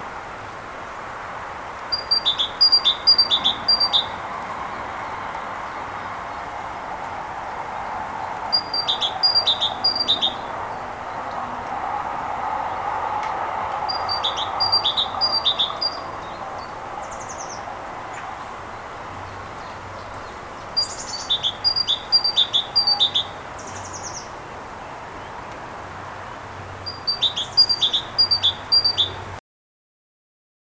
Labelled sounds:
Great Tit (Parus major)
- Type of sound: call